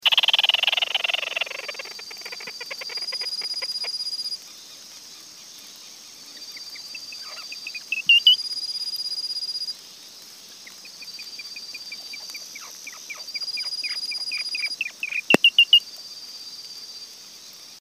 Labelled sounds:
Grey-breasted Crake (Laterallus exilis)
- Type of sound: call, song
- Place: Coromandel, Minas Gerais, Brazil
- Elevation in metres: 750
- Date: 2011-12-15 16:47